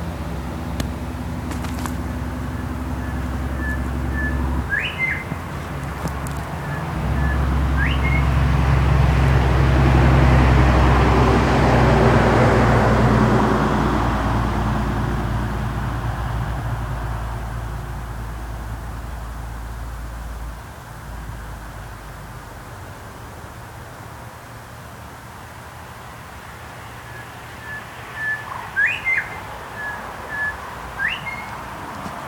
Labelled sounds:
Grey Shrikethrush (Colluricincla harmonica)
- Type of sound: call